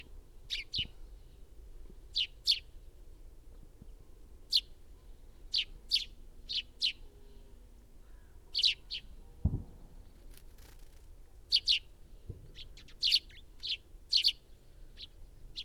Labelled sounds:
Eurasian Tree Sparrow (Passer montanus)
- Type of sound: call
- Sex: female, male
- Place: Ryedale District (near West Lutton), North Yorkshire, England, United Kingdom
- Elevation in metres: 100
- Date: 2014-01-05 08:00